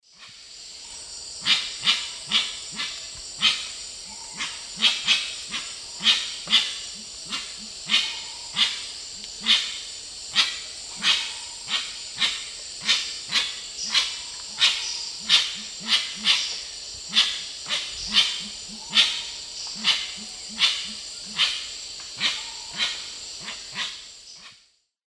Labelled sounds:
Grey-winged Trumpeter (Psophia crepitans)
- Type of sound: call
- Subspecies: napensis
- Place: Loreto: between Iquitos and mouth of Río Napo, Peru
- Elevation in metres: 100